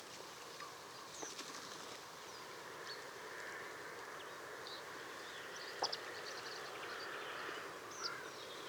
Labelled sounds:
Tree Pipit (Anthus trivialis)
- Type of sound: flight call
- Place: Biscarrosse, Landes, Nouvelle-Aquitaine, France
- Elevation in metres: 20
- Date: 2019-10-27 08:00
- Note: Late migrant